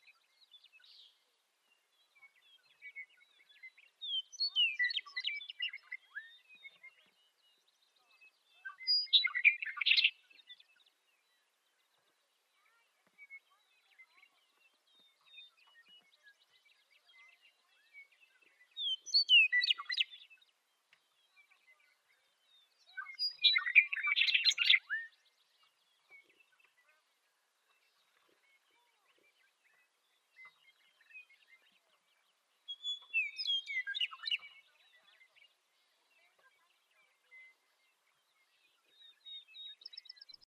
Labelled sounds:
Bobolink (Dolichonyx oryzivorus)
- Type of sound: song